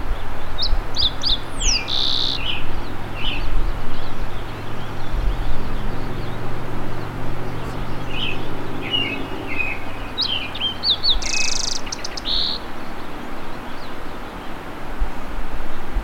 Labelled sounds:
Green-tailed Towhee (Pipilo chlorurus)
- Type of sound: song